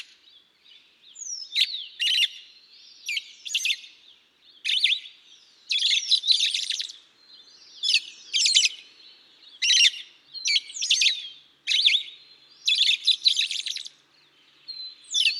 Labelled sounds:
Sooty Thrush (Turdus nigrescens)
- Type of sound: song